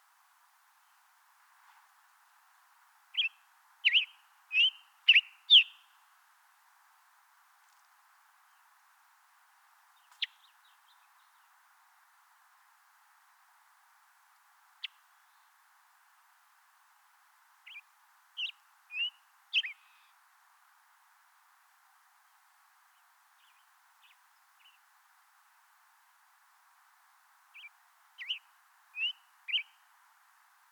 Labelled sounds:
Hepatic Tanager (Piranga hepatica)
- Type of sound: song